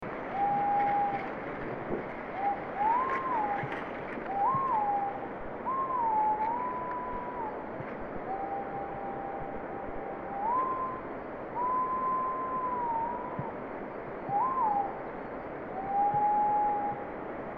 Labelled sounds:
White-bellied Green Pigeon (Treron sieboldii)
- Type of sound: call
- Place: Kunashir Island, Russian Federation
- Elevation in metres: 60
- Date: 2017-06-16 16:00